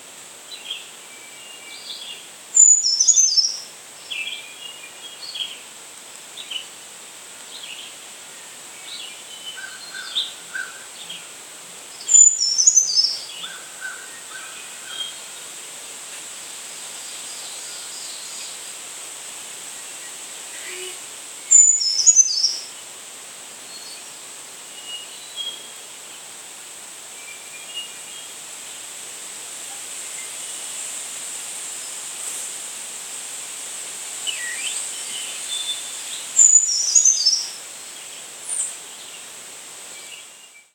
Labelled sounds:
Brown Creeper (Certhia americana)
- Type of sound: song